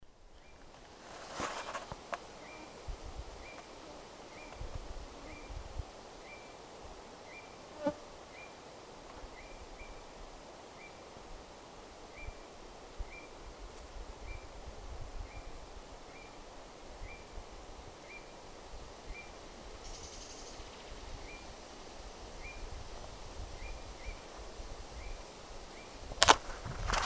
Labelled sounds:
Eurasian Bullfinch (Pyrrhula pyrrhula)
- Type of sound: call
- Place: Bystrinsky District, Kamchatka Krai, Russian Federation
- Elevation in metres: 650
- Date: 2012-07-07 10:30